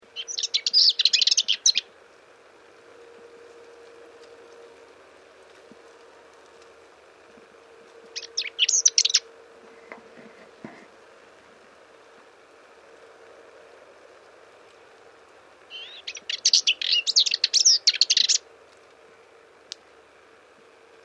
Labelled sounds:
Eastern Subalpine Warbler (Curruca cantillans)
- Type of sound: song
- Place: Vilamajor, L'Anoia, Catalunya, Spain
- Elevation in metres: 700
- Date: 2015-04-08 14:00